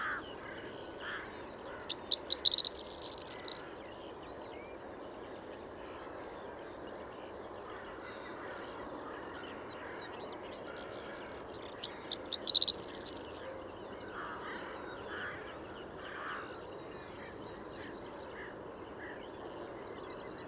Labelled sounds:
Corn Bunting (Emberiza calandra)
- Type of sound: song